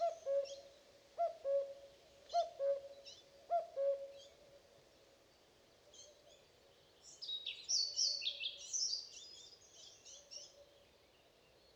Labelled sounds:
European Pied Flycatcher (Ficedula hypoleuca)
- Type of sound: song